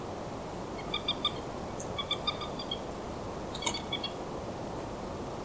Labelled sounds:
Common Moorhen (Gallinula chloropus)
- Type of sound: nocturnal flight call
- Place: Great Britain (near Highbridge), Somerset, England, United Kingdom
- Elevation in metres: 10
- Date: 2021-05-01 00:27